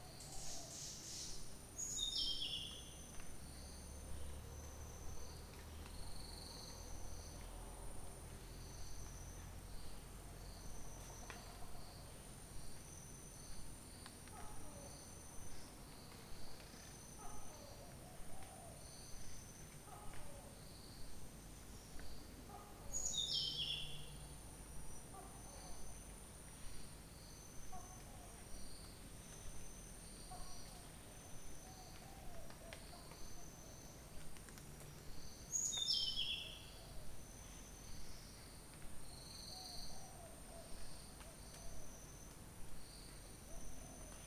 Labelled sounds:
Hainan Blue Flycatcher (Cyornis hainanus)
- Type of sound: song
- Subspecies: hainanus
- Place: Protection forest, five point count on forest interior, Laos university demostration forest, Vientiane Prefecture, Laos
- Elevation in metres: 340
- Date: 2018-11-09 17:30
- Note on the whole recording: Male heard on forest interior, perhaps from understory with dense stands of bamboo